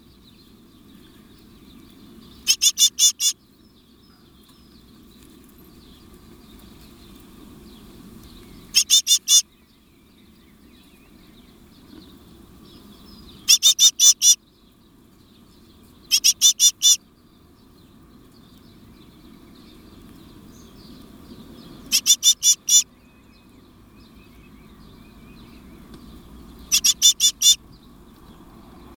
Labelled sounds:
Great Tit (Parus major)
- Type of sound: begging call